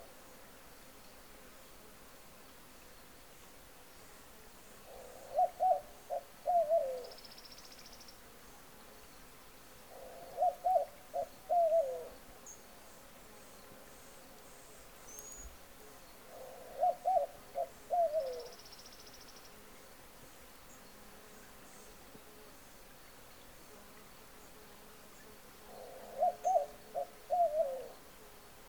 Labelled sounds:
White-winged Dove (Zenaida asiatica)